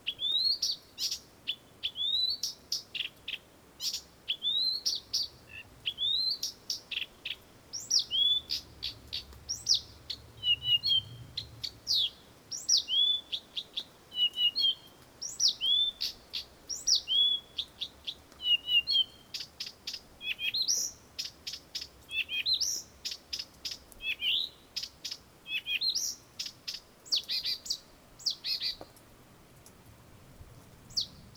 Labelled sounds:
Blyth's Reed Warbler (Acrocephalus dumetorum)
- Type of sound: song